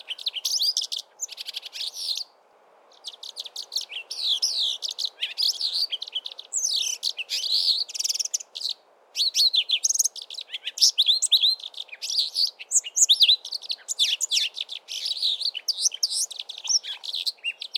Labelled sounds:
Brimstone Canary (Crithagra sulphurata)
- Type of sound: song
- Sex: male
- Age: adult
- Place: 12 Willeton Road (near Grahamstown), Western District, Eastern Cape, South Africa
- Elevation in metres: 600
- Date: 2021-09-05 10:00
- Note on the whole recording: Male canary seen singing for about 10 minutes on top of a tree in a suburban garden in early Spring